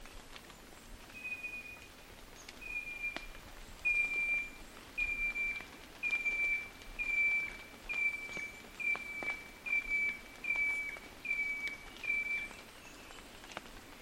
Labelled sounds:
Muisca Antpitta (Grallaria rufula)
- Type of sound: song
- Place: PNN Chingaza, sector Palacio, Colombia
- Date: 2005-07-06 5:48